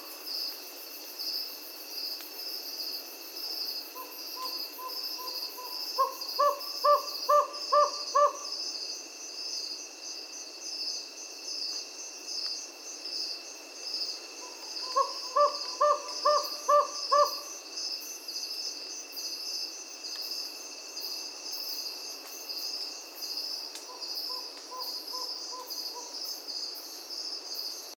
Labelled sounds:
Torotoroka Scops Owl (Otus madagascariensis)
- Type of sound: song